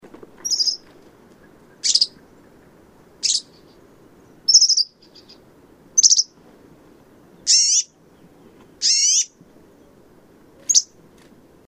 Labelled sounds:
European Serin (Serinus serinus)
- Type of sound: call
- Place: Coll de Mònecs_Ullde molins, Spain
- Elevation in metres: 700
- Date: 2012-04-08 08:51